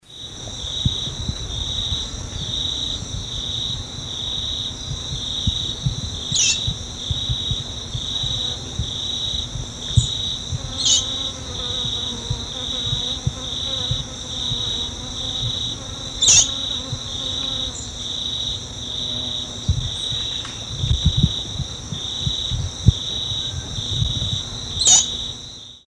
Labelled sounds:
Bay-headed Tanager (Tangara gyrola)
- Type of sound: call
- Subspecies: catharinae
- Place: Zamora-Chinchipe: near Chito, Ecuador
- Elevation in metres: 1400
- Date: 2001-05-27 15:45